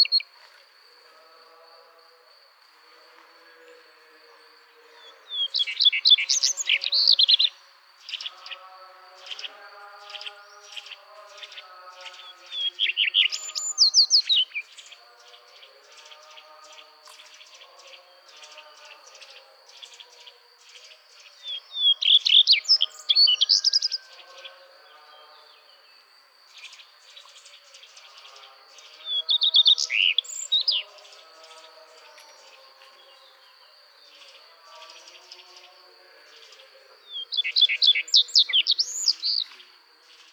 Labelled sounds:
Common Redstart (Phoenicurus phoenicurus)
- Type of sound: song